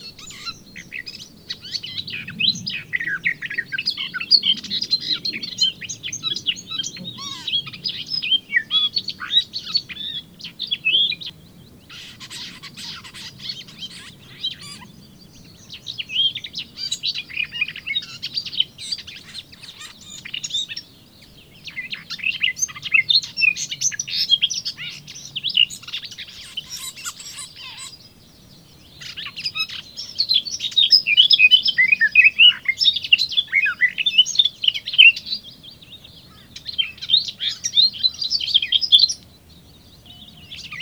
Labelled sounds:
Garden Warbler (Sylvia borin)
- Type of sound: song
- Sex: male
- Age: adult
- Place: Nienburg/Weser (near Steyerberg), Detmold, Lower Saxony, Germany
- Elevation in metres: 40
- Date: 2024-04-27 19:00